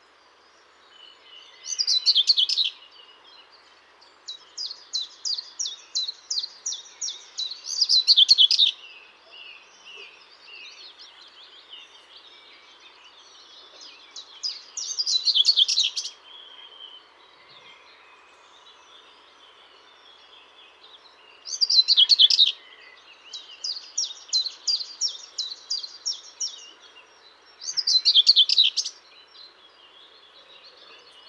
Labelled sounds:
Common Whitethroat (Curruca communis)
- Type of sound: song